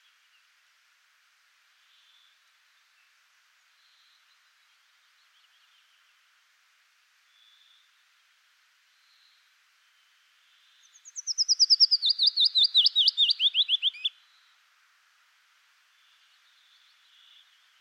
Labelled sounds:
Willow Warbler (Phylloscopus trochilus)
- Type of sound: song